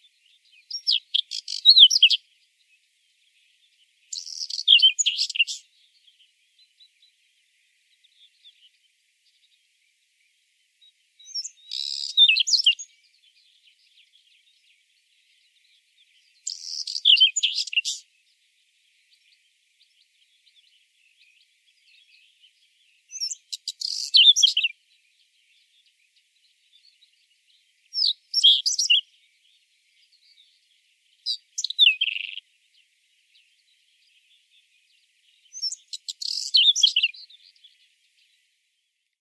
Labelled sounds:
Whinchat (Saxicola rubetra)
- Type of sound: song